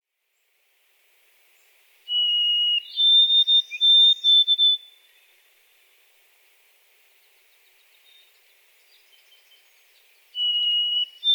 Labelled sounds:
White-throated Sparrow (Zonotrichia albicollis)
- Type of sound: song
- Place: Baie Sainte Marguerite, Saguenay, Quebec, Canada
- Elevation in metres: 30
- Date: 2007-05-24 10:13